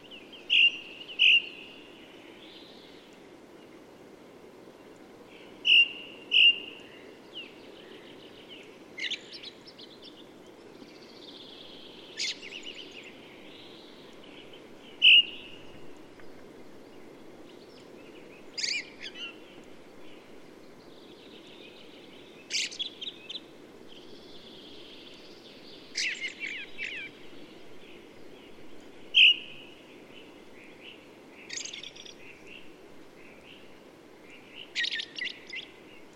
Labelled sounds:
Ring Ouzel (Turdus torquatus)
- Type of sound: song